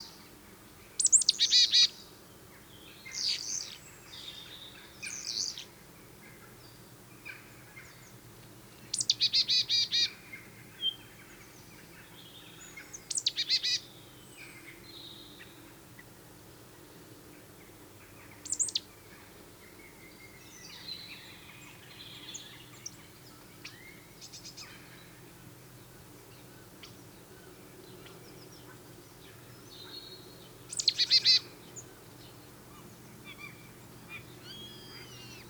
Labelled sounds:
Marsh Tit (Poecile palustris)
- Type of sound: call
- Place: Bolam, Northumberland, England, United Kingdom
- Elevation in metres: 130
- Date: 1987-02-07 09:00
- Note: calls while feeding